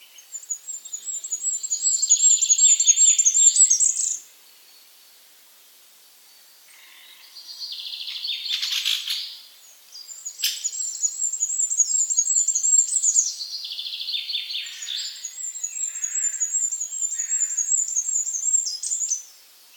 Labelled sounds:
Goldcrest (Regulus regulus)
- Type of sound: song